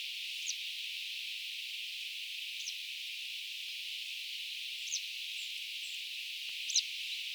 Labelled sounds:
Citrine Wagtail (Motacilla citreola)
- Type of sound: call
- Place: Baikal Ringing Station, Tankhoy, Irkutsk, Russian Federation
- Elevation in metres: 440
- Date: 2018-05-20 06:21